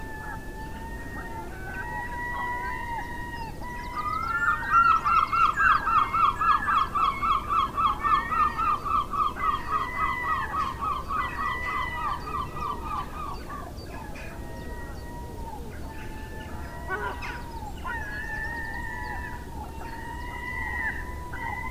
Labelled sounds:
European Herring Gull (Larus argentatus)
- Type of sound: call
- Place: 's-Gravenzande, Westland, Zuid-Holland, Netherlands
- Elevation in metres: 0
- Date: 2021-06-13 05:27